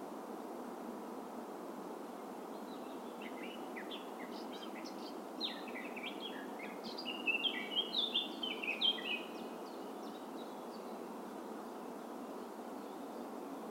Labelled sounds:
Eurasian Blackcap (Sylvia atricapilla)
- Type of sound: song